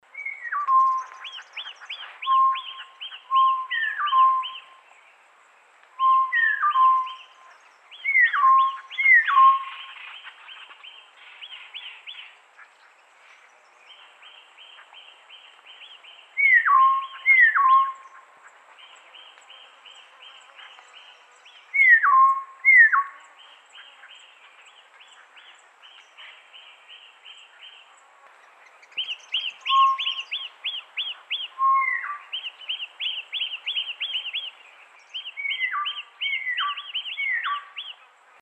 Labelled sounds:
East Coast Boubou (Laniarius sublacteus)
- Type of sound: song
- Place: Arabuko-Sokoke Forest, Kenya
- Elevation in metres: 60
- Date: 2018-12-03 11:22